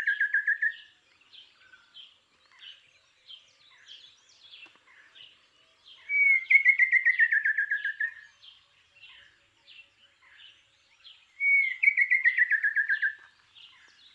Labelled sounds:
Spotted Palm Thrush (Cichladusa guttata)
- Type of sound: song